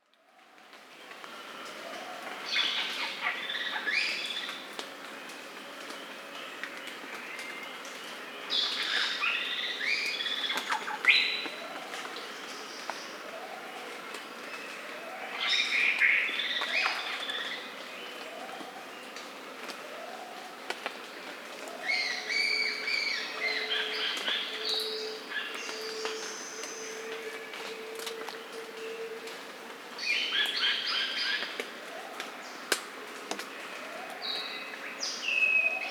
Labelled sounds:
Tooth-billed Bowerbird (Scenopoeetes dentirostris)
- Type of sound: imitation, song
- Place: Mt Lewis, Atherton Tableland, Qld, Australia
- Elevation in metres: 1000
- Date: 2017-01-19 08:30
- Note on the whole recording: Includes mimicry of Colluricincla boweri & Dicrurus bracteatus